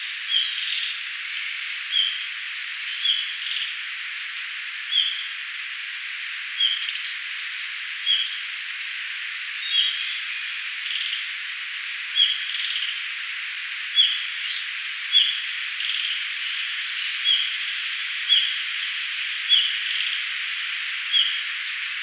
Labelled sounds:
Yellow-rumped Flycatcher (Ficedula zanthopygia)